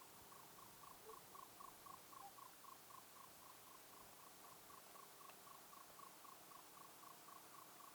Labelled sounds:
Egyptian Nightjar (Caprimulgus aegyptius)
- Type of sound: song
- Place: Errachidia Province, Meknès-Tafilalet, Morocco
- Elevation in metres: 750
- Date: 2016-04-03 21:00
- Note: ME66, The bird was quite far and unfortunately a noise a engine was in backgroun. Unedited record